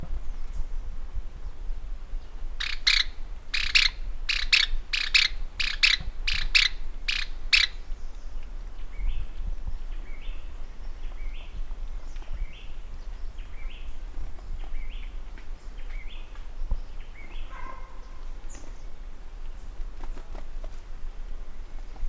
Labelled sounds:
Lulu's Tody-Flycatcher (Poecilotriccus luluae)
- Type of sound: call
- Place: Huicungo, Mariscal Cáceres Province, San Martin, Peru
- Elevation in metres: 2200
- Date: 2022-07-14 11:00